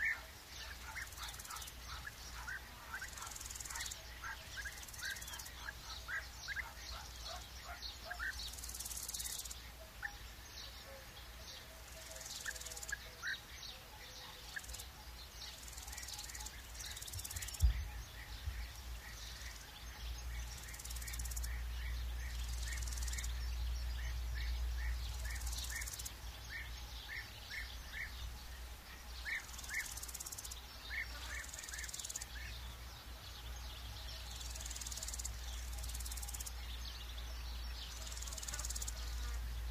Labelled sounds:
European Bee-eater (Merops apiaster)